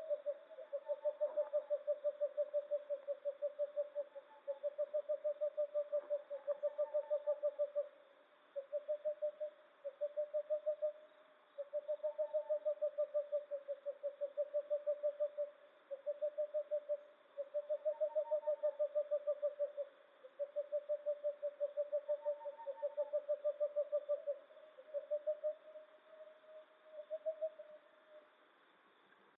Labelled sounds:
Whiskered Screech Owl (Megascops trichopsis)
- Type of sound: song